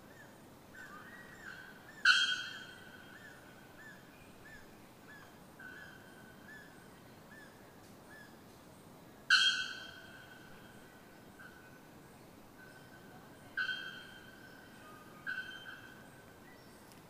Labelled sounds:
Bare-throated Bellbird (Procnias nudicollis)
- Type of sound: song